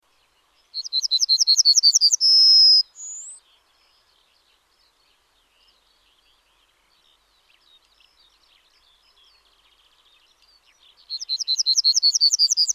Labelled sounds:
Yellowhammer (Emberiza citrinella)
- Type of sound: song
- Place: Sielce, Poland
- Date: 2012-05-29 12:06
- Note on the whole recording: At least 4 different type of verse